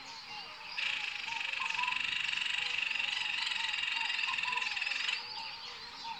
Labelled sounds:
Red-crowned Woodpecker (Melanerpes rubricapillus)
- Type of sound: song
- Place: Santa Ana (near Machuruca), Carirubana, Falcón, Venezuela
- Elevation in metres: 360
- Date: 2022-09-24 07:00